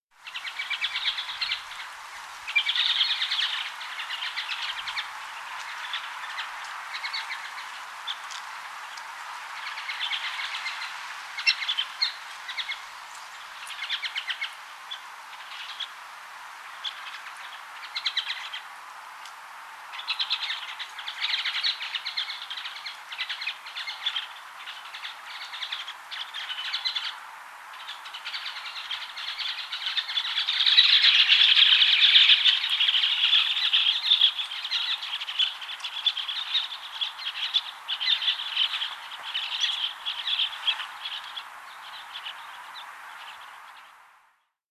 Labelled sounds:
Andean Parakeet (Bolborhynchus orbygnesius)
- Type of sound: call
- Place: Peñas, Cuzco, Peru
- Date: 2009-08-01 13:00
- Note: ID certainty 100%. (Archiv. tape 547 side A track 142 seq. A)